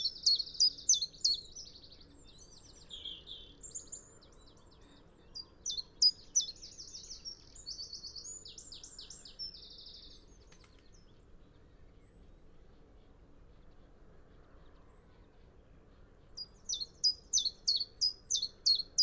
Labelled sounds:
Common Chiffchaff (Phylloscopus collybita)
- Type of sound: song